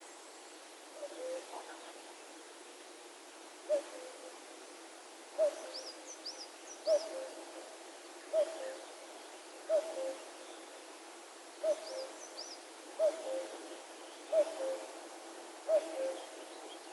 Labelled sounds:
Common Cuckoo (Cuculus canorus)
- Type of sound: song
- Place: Stadtwald Augsburg, WEST OF LANGES GERÄUMT, Germany
- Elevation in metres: 500
- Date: 2015-06-07 06:00